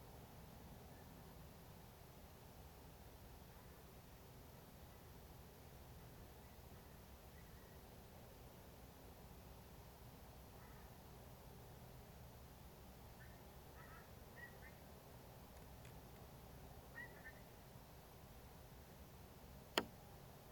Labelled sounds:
Pink-footed Goose (Anser brachyrhynchus)
- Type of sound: nocturnal flight call
- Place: Great Britain (near Ashton-in-Makerfield), Greater Manchester, England, United Kingdom
- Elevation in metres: 50
- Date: 2021-03-25 02:00
- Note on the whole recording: recorded on unattended Olympus LS-P4 in suburban garden. Some noise reduction applied